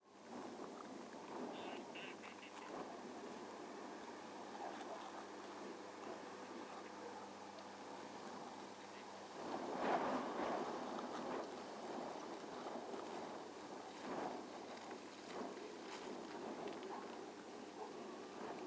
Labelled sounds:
Gadwall (Mareca strepera)
- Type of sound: nocturnal flight call
- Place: Stepnoy, Sozak, South Kazakhstan Province, Kazakhstan
- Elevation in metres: 260
- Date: 2022-05-07 02:26